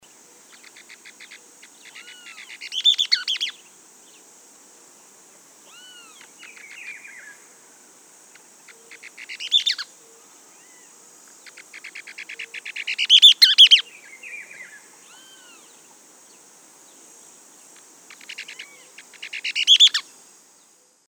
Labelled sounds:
Mouse-colored Tyrannulet (Phaeomyias murina)
- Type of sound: song
- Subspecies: murina
- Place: Bonito, MS. Serra da Bodoquena, Brazil
- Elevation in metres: 315
- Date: 2000-01-13 07:58
- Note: Dry scrub. After playback